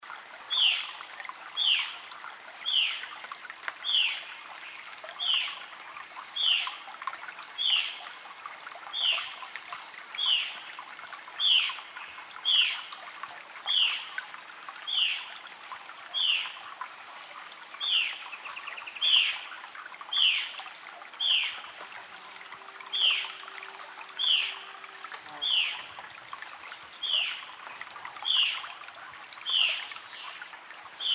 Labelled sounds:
Violaceous Jay (Cyanocorax violaceus)
- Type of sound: call
- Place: Rio Chandless, Parque Estadual Chandless, Manoel Urbano, Acre, Brazil
- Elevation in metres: 180
- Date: 2008-02-16 7:01
- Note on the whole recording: DCB 601-7e